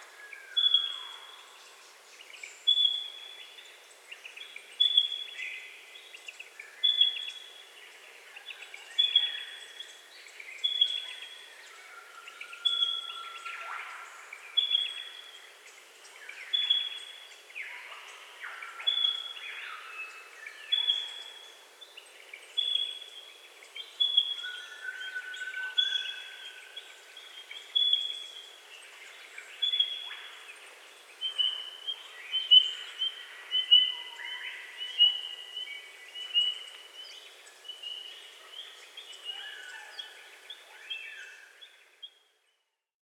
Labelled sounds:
Spotted Pardalote (Pardalotus punctatus)
- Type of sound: song